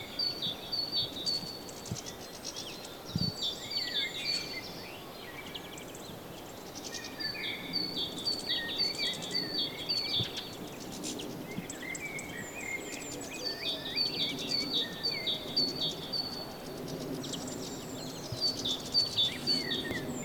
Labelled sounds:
Great Tit (Parus major)
- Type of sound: song
- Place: Gedser, Danmarksgade, Denmark
- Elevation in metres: 8
- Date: 2014-04-06 11:42